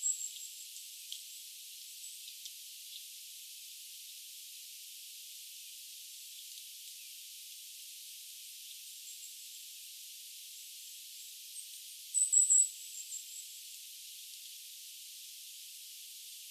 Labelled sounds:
Goldcrest (Regulus regulus)
- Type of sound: call